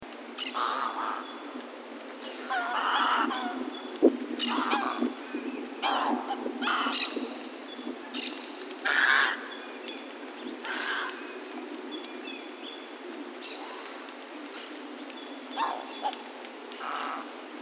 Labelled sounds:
Snowy Egret (Egretta thula)
- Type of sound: call
- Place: Carauari, State of Amazonas, Brazil
- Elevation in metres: 90
- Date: 2015-06-09 08:00